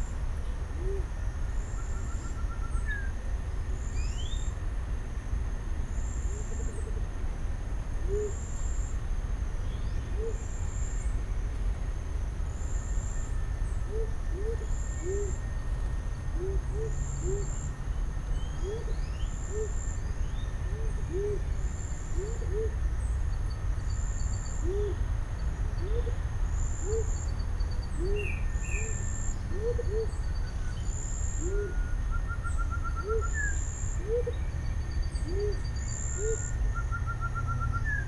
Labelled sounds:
Whooping Motmot (Momotus subrufescens)
- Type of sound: song